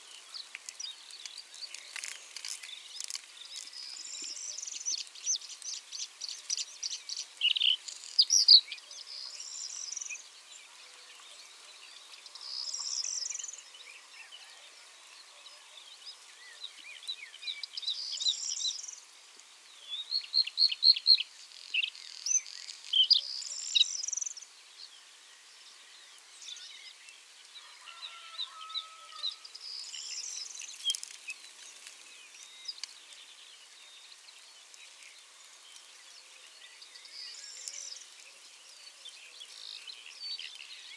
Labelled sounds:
Bluethroat (Luscinia svecica)
- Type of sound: song